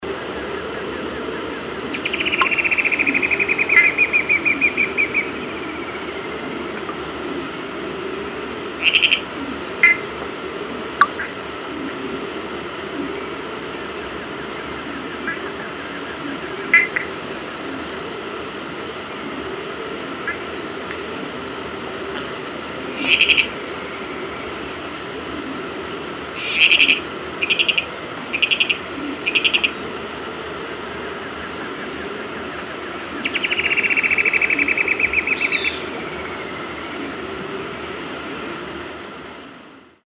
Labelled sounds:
Straight-billed Woodcreeper (Dendroplex picus)
- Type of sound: song
- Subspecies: peruvianus
- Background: Great Kiskadee (Pitangus sulphuratus)
- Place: Orellana: Laguna Añangu ('Napo Wildlife Center'), s-bank Río Napo, Ecuador
- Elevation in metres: 230
- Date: 1996-01-27 05:58